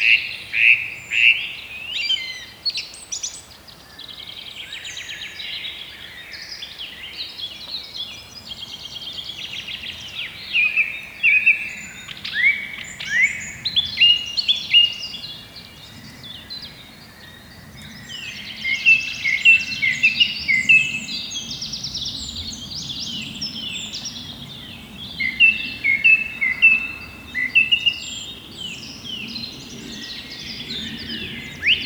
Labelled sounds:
Song Thrush (Turdus philomelos)
- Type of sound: song